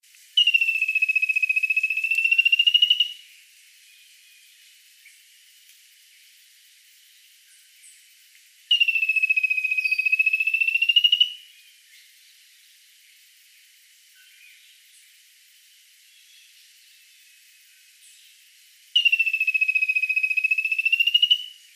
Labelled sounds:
Rufous-capped Antthrush (Formicarius colma)
- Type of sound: song
- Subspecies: ruficeps
- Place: Green Trail, Reserva Ecológica de Guapiaçu, RJ, Brazil
- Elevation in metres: 170
- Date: 2015-09-20 08:00